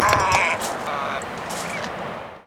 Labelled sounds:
Little Egret (Egretta garzetta)
- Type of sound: call
- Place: North Norfolk District, Norfolk, England, United Kingdom
- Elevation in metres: 0
- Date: 2017-04-29 08:00